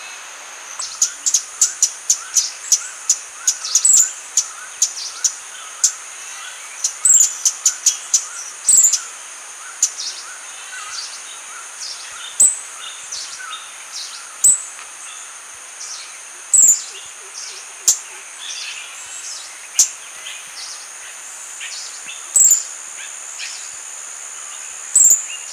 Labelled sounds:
Pale-billed Flowerpecker (Dicaeum erythrorhynchos)
- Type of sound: call, song
- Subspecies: ceylonense
- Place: Kalawana (near Weddagala), Ratnapura, Sabaragamuwa Province, Sri Lanka
- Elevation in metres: 280
- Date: 2007-03-05 10:00
- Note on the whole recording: Two birds in small, leafy tree at Blue Magpie Lodge